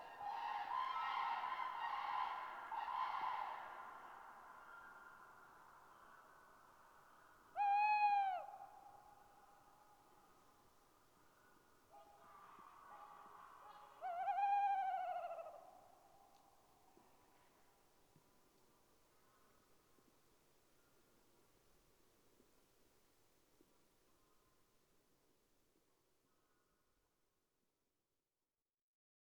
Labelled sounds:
Tawny Owl (Strix aluco)
- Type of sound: song